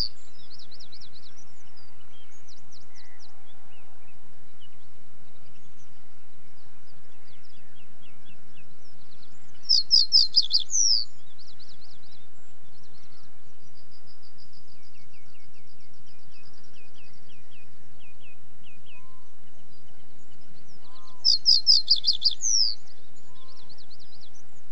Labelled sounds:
Common Reed Bunting (Emberiza schoeniclus)
- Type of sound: song